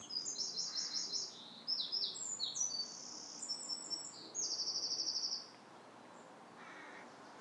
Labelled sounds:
Eurasian Wren (Troglodytes troglodytes)
- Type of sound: song
- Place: Sawston, Cambridgeshire, England, United Kingdom
- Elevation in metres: 24
- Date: 2015-06-27 10:23
- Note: Recorded by David Sansom using the ChirpOMatic iPhone app